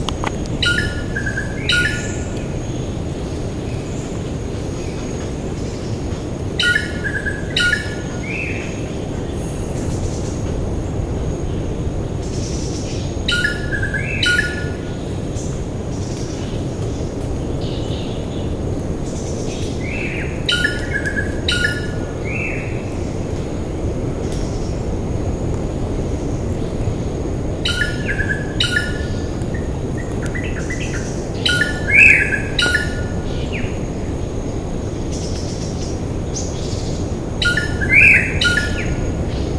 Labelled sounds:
Greater Racket-tailed Drongo (Dicrurus paradiseus)
- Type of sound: call
- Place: Alas Purwo National Park, Indonesia
- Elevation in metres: 5
- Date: 2016-09-04 10:00